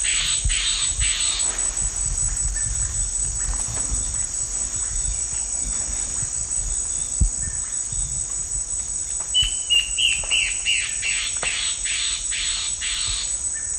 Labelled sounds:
Peruvian Warbling Antbird (Hypocnemis peruviana)
- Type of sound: song